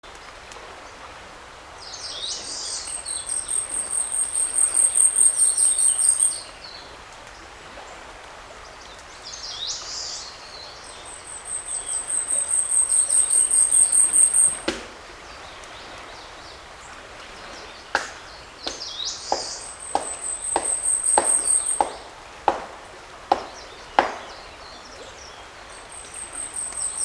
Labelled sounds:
Asian Stubtail (Urosphena squameiceps)
- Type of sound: song
- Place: Mikhaylovskiy rayon, Primorskiy kray, Russian Federation
- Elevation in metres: 260
- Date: 2016-05-13 10:00